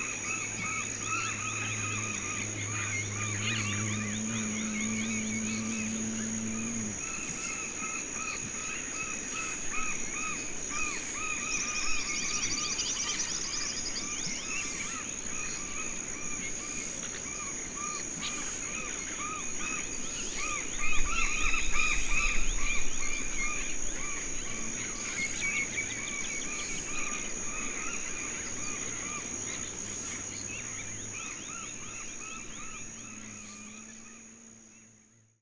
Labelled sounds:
Red-bellied Macaw (Orthopsittaca manilatus)
- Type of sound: flight call